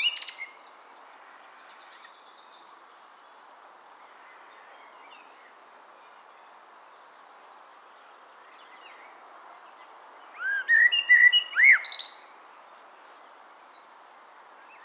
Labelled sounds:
Common Blackbird (Turdus merula)
- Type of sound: song